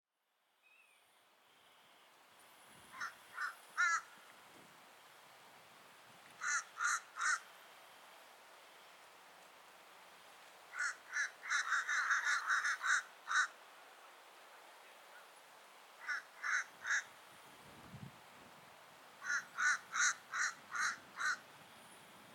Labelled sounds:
Fish Crow (Corvus ossifragus)
- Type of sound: call, duet
- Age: adult
- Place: Skidaway Island, Chatham County, GA USA, United States
- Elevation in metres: 0
- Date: 2021-03-06 15:30
- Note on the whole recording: Typical of this species, birds are perched high, often in trees. At least three birds, one of which has a distinctly higher call note than the others. I am not sure how often this is recorded